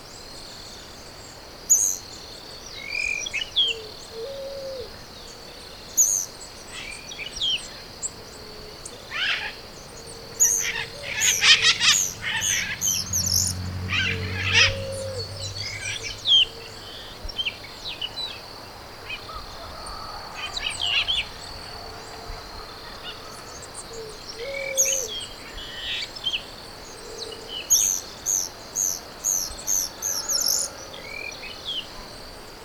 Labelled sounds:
Variegated Flycatcher (Empidonomus varius)
- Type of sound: call
- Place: Capela do Alto, Capela do Alto, São Paulo, Brazil
- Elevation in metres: 600
- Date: 2019-09-09 08:30